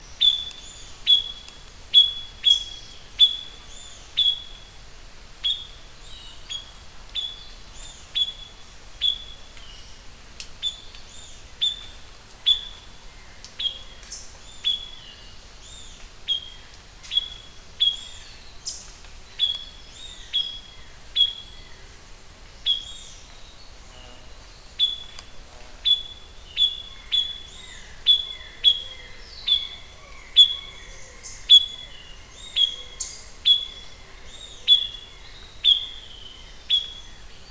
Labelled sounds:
White-breasted Wood Wren (Henicorhina leucosticta)